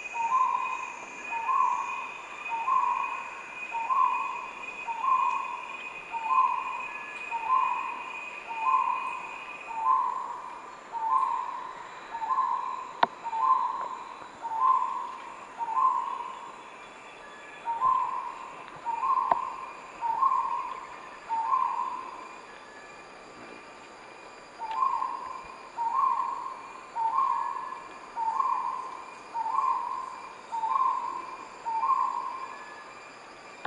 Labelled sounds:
Starred Wood Quail (Odontophorus stellatus)
- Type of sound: song